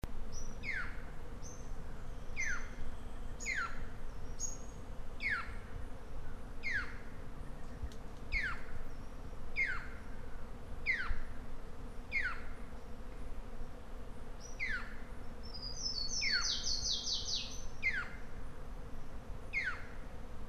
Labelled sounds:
Black-chested Jay (Cyanocorax affinis)
- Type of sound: call, song
- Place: Finca Ramírez, vereda Ayacucho, San Cayetano, Norte de Santander, Colombia
- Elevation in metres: 550
- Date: 2009-12-20 07:30
- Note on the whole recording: BSA 779